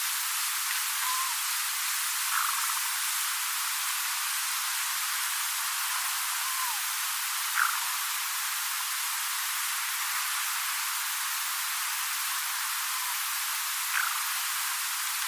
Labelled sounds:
Black-bellied Sandgrouse (Pterocles orientalis)
- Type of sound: flight call
- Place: Campo de Belchite (near Quinto), Zaragoza, Aragon, Spain
- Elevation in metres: 240
- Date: 2014-07-09 07:00